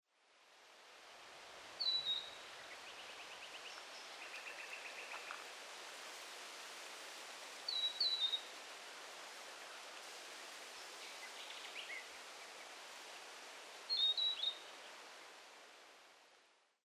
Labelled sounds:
Scarlet Myzomela (Myzomela sanguinolenta)
- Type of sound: call
- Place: Barron Gorge National Park, Queensland, Australia
- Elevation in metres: 420
- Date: 2015-08-18 12:30
- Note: Singing from bush